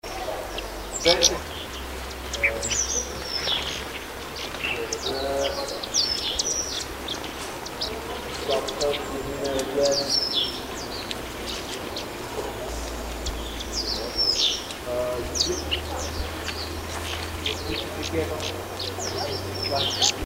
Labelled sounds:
Rufous-vented Yuhina (Yuhina occipitalis)
- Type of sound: call
- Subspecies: occipitalis
- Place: Lamperi Royal Botanical Park, Bhutan
- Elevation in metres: 2800
- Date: 2012-11-06 14:30
- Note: A large group of Yuhinas and Red-billed Leiothrix here moving about the foliage at the edge of the gardens